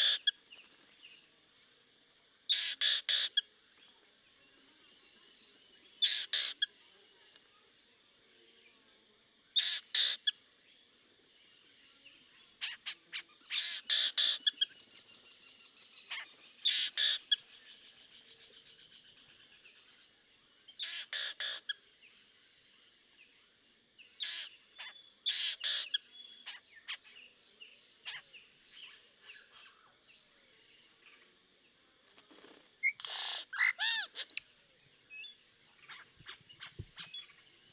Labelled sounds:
Yellow-rumped Cacique (Cacicus cela)